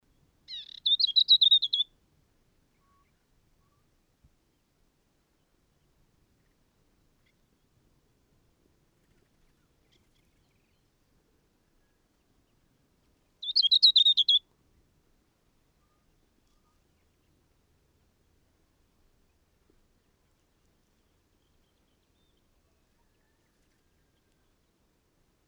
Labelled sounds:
Asian Desert Warbler (Curruca nana)
- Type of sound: call, song
- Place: Shygan, Kazakhstan
- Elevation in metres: 886
- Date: 2011-05-29 05:20